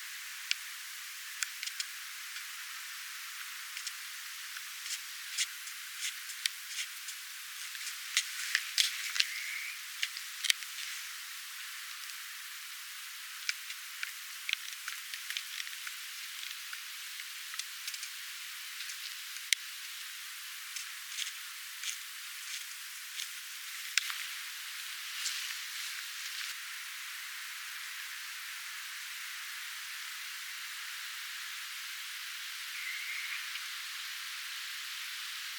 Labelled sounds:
American Barn Owl (Tyto furcata)
- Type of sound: flight call